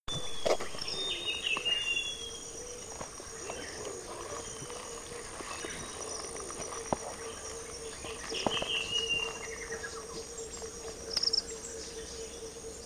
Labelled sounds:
Grey-headed Nigrita (Nigrita canicapillus)
- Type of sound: call
- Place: Odumase Abrafo, Twifo, Central, Ghana
- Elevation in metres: 130
- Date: 2018-03-21 08:30
- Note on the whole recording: Perched quite high in tall tree by road